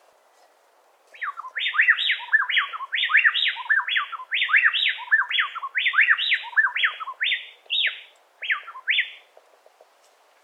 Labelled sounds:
Plain-tailed Wren (Pheugopedius euophrys)
- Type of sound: duet
- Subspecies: longipes
- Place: Baeza, Quijos, Napo, Ecuador
- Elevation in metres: 2200
- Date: 2016-02-01 12:30